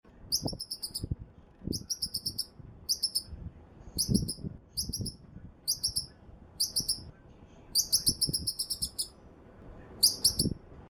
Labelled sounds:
Yellow-lored Tody-Flycatcher (Todirostrum poliocephalum)
- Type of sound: song
- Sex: female, male
- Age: adult
- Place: Avenida Tupiniquins, 88-130 (near São Vicente), São Vicente, São Paulo, Brazil
- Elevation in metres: 10
- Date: 2023-06-18 08:00